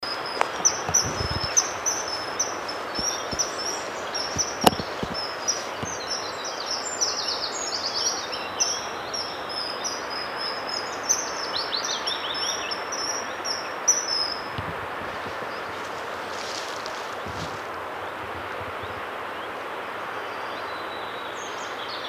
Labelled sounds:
Common Kingfisher (Alcedo atthis)
- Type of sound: call
- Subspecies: ispida
- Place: Meeslouwerpolder, Vlietlanden, Leidschendam, Netherlands
- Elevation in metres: 0
- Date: 2010-04-19 18:55
- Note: position exact